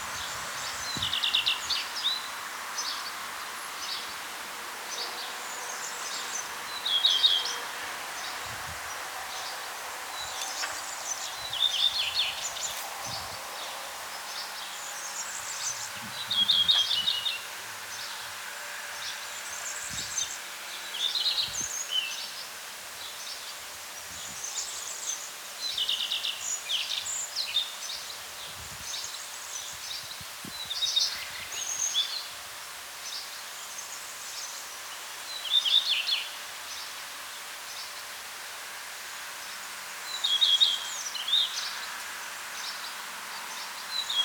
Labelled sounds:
Common Redstart (Phoenicurus phoenicurus)
- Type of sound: song
- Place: Opole, opolskie, Poland
- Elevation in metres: 170
- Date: 2023-06-19 12:32